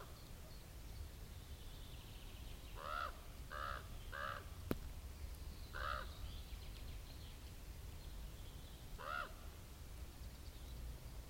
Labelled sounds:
Northern Raven (Corvus corax)